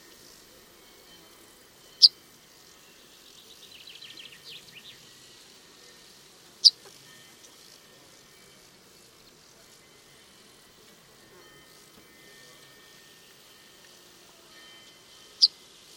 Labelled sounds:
Yellowhammer (Emberiza citrinella)
- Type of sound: call